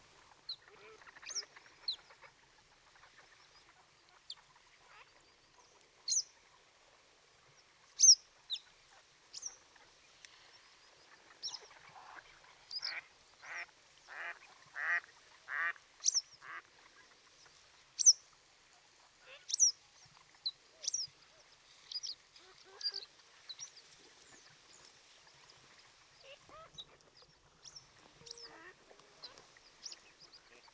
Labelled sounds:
Ortolan Bunting (Emberiza hortulana)
- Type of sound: flight call
- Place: Zereg, Khovd, Mongolia
- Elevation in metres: 1100
- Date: 2022-09-04 08:30